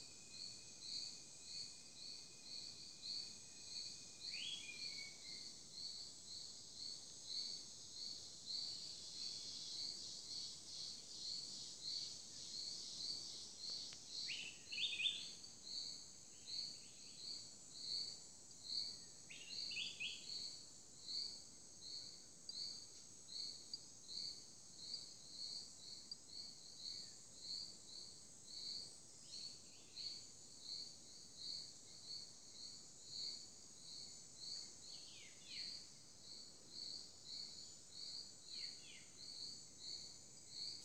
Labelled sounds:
Araripe Manakin (Antilophia bokermanni)